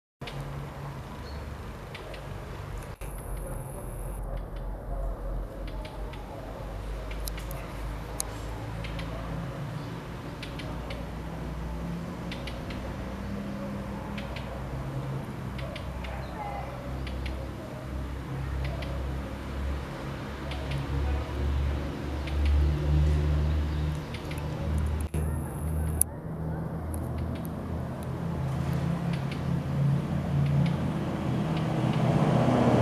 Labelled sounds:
Yellow-breasted Chat (Icteria virens)
- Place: Zapopan, Zapopan, Jalisco, Mexico
- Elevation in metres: 1600
- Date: 2021-10-01 15:15
- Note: Estaba cerca del suelo, entre varias ramas de un arbusto. Plumaje adulto. Solo se vio 1 individuo